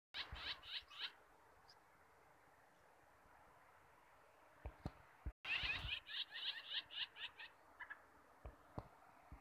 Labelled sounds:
Grey-olive Greenbul (Phyllastrephus cerviniventris)
- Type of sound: song
- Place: kwakilusu, oloitoktok, Kenya
- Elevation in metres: 1400
- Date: 2017-06-12 18:03